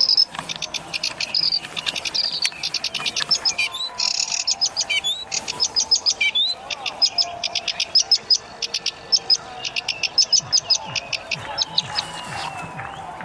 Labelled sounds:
Sedge Warbler (Acrocephalus schoenobaenus)